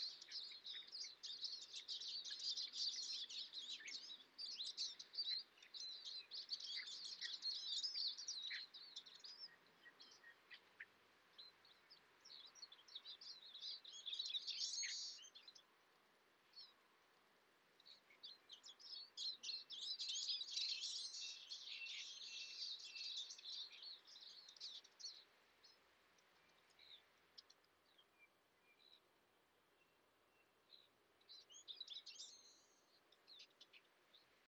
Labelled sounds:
Eurasian Siskin (Spinus spinus)
- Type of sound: song